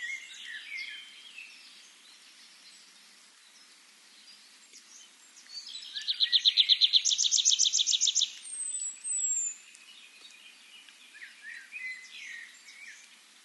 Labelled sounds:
Tree Pipit (Anthus trivialis)
- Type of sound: song